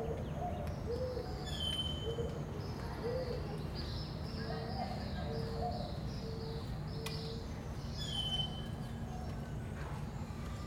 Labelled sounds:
Greater Antillean Grackle (Quiscalus niger)